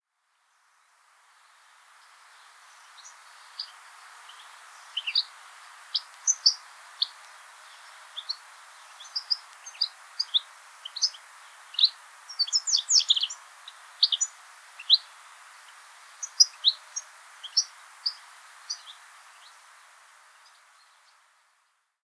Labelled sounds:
European Goldfinch (Carduelis carduelis)
- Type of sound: flight call
- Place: Ida Gerhard, Netherlands
- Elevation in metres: 10
- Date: 2021-11-08 07:39